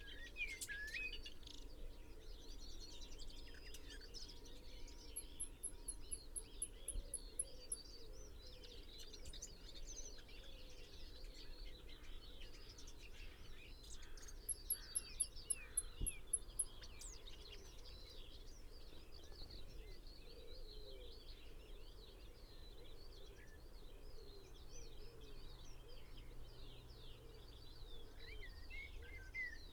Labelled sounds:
Lesser Whitethroat (Curruca curruca)